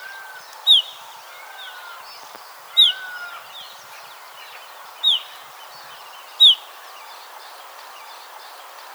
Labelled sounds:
Pied Bush Chat (Saxicola caprata)
- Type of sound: call
- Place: Bharatpur (near Shreenagar Rural), Bharatpur Division, Rajasthan, India
- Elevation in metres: 180
- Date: 2023-02-20 08:20